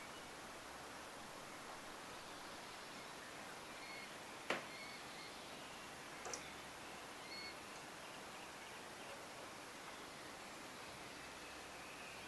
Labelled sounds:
Little Grebe (Tachybaptus ruficollis)
- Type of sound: flight call
- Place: Cuenca de Pamplona (near Pamplona), Navarra, Navarra, Spain
- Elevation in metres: 440
- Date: 2020-02-04 04:30
- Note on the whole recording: Three times can be heard. Nocturna call. Little grebe